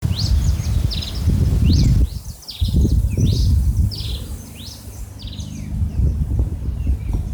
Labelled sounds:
Red Pileated Finch (Coryphospingus cucullatus)
- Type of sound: dawn song, song
- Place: Artigas, Artigas, Uruguay
- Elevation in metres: 170
- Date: 2020-01-23 05:30